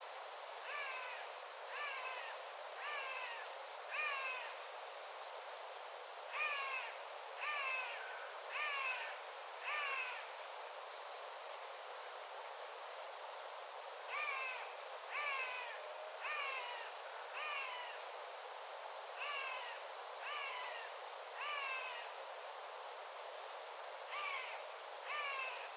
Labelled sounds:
Common Buzzard (Buteo buteo)
- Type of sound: begging call
- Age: juvenile
- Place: Augsburg, Siebentischwald, Siebenbrunner Quellflur (north), Germany
- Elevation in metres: 500
- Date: 2014-08-30 07:30
- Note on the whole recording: in mixed forest - sound was for 2 hours trapped